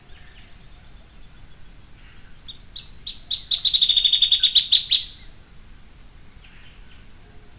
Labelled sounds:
Lesser Woodcreeper (Xiphorhynchus fuscus)
- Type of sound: song
- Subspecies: fuscus
- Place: Itanhaém, Sao Paulo, Brazil
- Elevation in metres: 0
- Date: 2004-08-12 09:45
- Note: (Archiv. tape 336 side A track 4 seq. C)